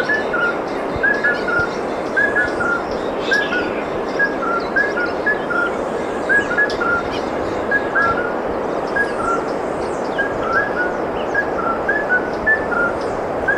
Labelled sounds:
Chestnut-headed Crake (Rufirallus castaneiceps)